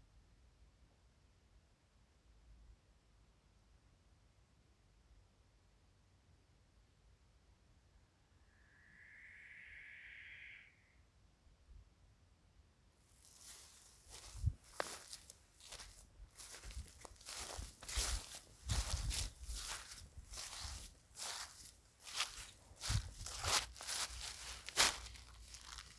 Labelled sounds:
Western Barn Owl (Tyto alba)
- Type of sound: call